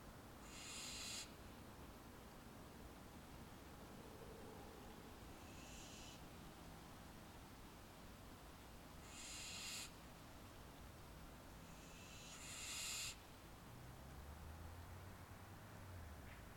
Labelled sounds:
Western Barn Owl (Tyto alba)
- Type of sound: begging call